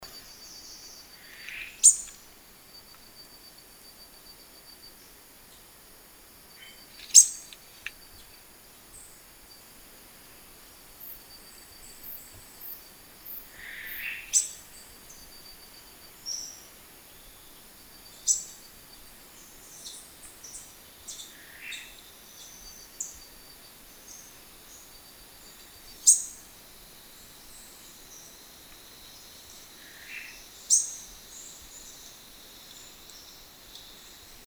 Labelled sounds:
Bay-headed Tanager (Tangara gyrola)
- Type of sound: call
- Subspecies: catharinae
- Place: Wildsumaco, 5km NW Guagua Sumaco, Napo, Ecuador
- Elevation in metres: 1450
- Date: 2011-01-29 8:00
- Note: Natural vocalization. In canopy of secondary forest